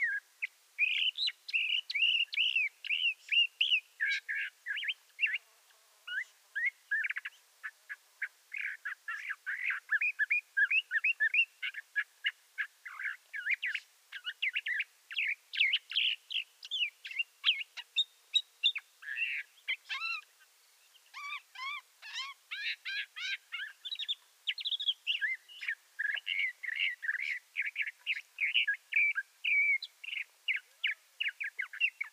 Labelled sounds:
Northern Mockingbird (Mimus polyglottos)
- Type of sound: song